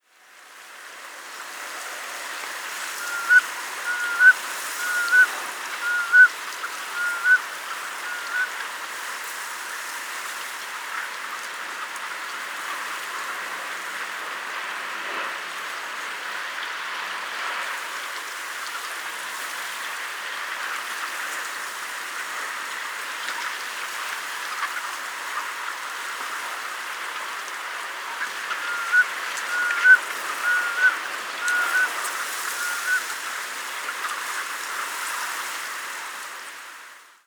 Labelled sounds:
Common Scoter (Melanitta nigra)
- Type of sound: call
- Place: Breezanddijk, Súdwest Fryslân, Friesland, Netherlands
- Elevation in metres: -10
- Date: 2016-01-16 12:30
- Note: Male persistently displaying towards female Greater Scaup in a flock of mainly Tufted Ducks